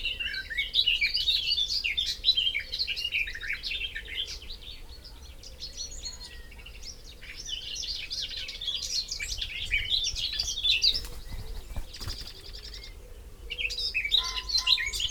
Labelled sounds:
Garden Warbler (Sylvia borin)
- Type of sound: song